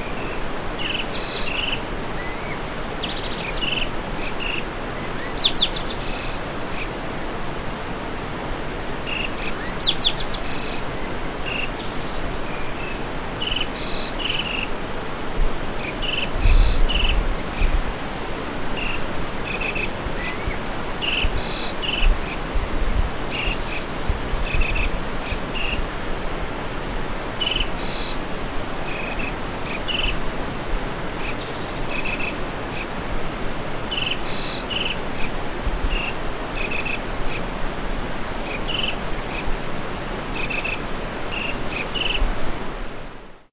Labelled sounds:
Bronze-green Euphonia (Euphonia mesochrysa)
- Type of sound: song